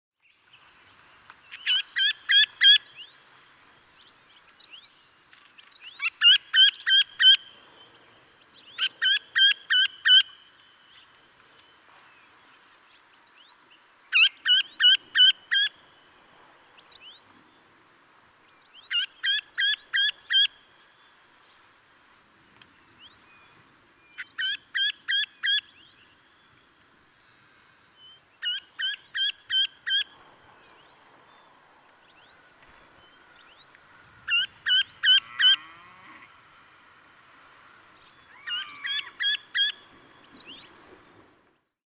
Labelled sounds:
Red-throated Wryneck (Jynx ruficollis)
- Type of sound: song
- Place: Memel area, Free State, South Africa
- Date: 2014-10-25 15:00